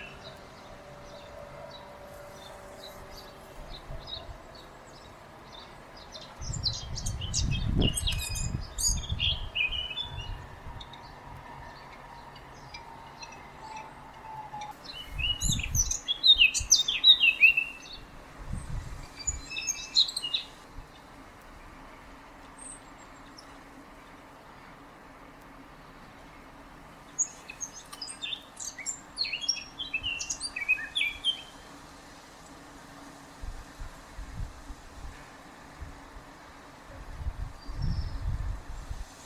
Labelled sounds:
Eurasian Blackcap (Sylvia atricapilla)
- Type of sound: song